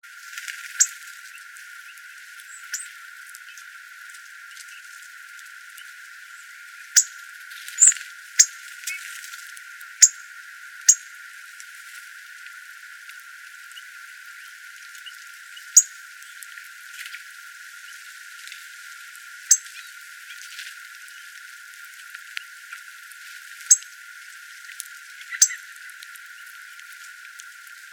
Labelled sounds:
Hawfinch (Coccothraustes coccothraustes)
- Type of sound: call
- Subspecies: coccothraustes
- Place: Cheboksary, gorod Cheboksary, Республика Чувашская - Чувашия, Russian Federation
- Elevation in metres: 190
- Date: 2014-12-16 10:00